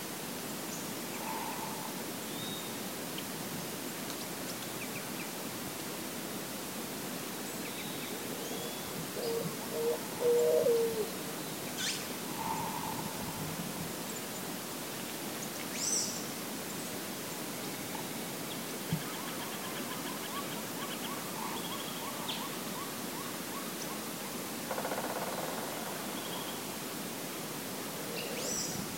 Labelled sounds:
West Peruvian Dove (Zenaida meloda)
- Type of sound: song